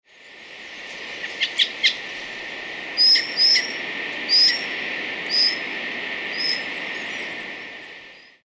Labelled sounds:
Great Thrush (Turdus fuscater)
- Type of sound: flight call
- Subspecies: quindio
- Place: Napo: 'Guango Lodge', Ecuador
- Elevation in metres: 2700